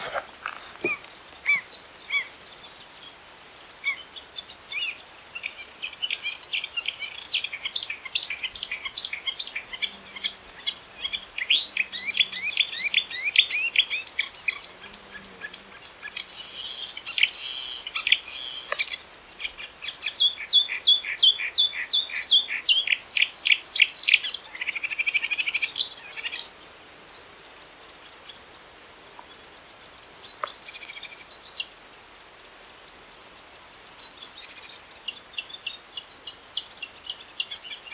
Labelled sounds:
Marsh Warbler (Acrocephalus palustris)
- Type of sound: song
- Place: Strängnäs Municipality, Södermanland County, Sweden
- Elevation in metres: 10
- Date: 2022-06-01 15:00